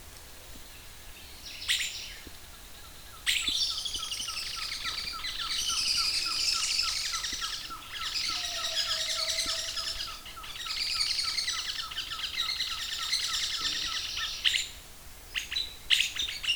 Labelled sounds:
Streaked Flycatcher (Myiodynastes maculatus)